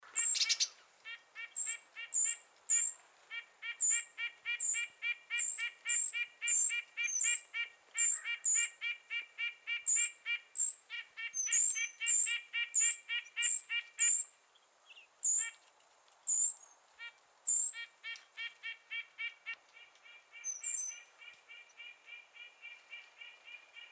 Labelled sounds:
Golden-crowned Kinglet (Regulus satrapa)
- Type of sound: call, song
- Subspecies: apache
- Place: Middle Peak, San Diego, California, United States
- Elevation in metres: 1700
- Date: 1998-05-19
- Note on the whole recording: in response to pygmy-owl whistles (imitation); documents rare breeder in this region